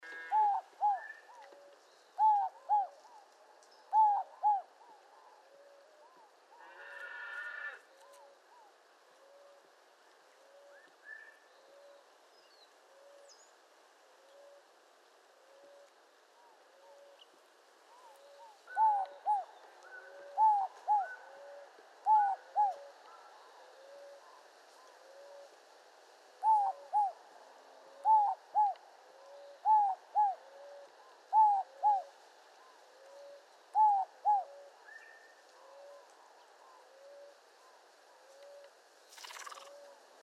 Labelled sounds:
Inca Dove (Columbina inca)
- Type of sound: song
- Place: Rancho Santa Barbara, Sonora, Mexico
- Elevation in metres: 1200
- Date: 2018-05-11 08:27